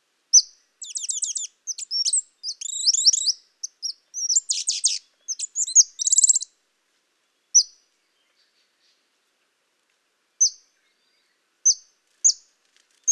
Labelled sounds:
Yellow-bellied Fantail (Chelidorhynx hypoxanthus)